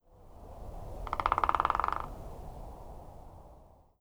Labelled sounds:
Great Spotted Woodpecker (Dendrocopos major)
- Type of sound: drumming
- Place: Tierra de La Bañeza (near Toralino), León, Castilla y León, Spain
- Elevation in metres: 800
- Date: 2023-04-05 18:15